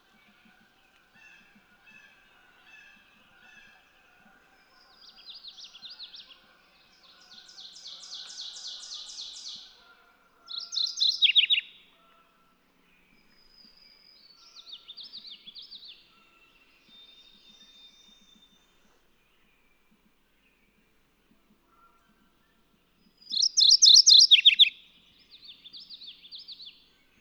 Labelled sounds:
Mourning Warbler (Geothlypis philadelphia)
- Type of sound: song